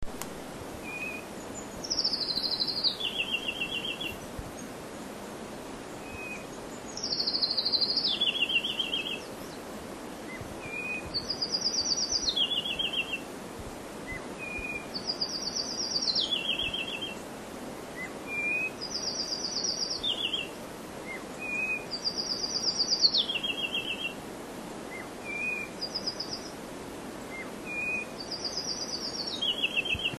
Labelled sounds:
Peruvian Wren (Cinnycerthia peruana)
- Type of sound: song
- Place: Bosque Unchog, Huanuco, Peru
- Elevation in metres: 3230
- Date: 2006-06-07 7:30